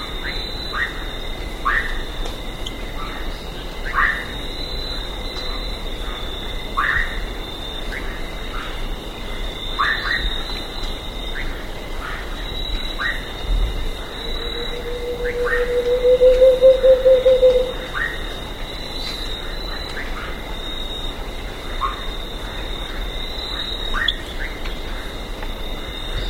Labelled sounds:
Scaled Antpitta (Grallaria guatimalensis)
- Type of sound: song